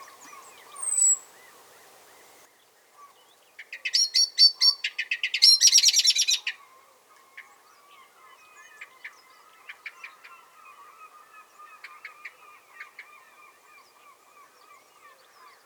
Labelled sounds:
Common Blackbird (Turdus merula)
- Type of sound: alarm call, call
- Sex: male
- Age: adult
- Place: Straumsbukta SNI, Norway
- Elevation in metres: 10
- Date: 2021-04-25 06:00